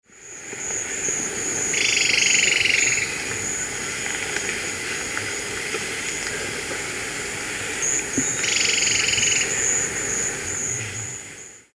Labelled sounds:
Banded Antbird (Dichrozona cincta)
- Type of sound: call
- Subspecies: stellata
- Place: Napo: Campococha area, Ecuador
- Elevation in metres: 640
- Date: 1995-09-29 11:50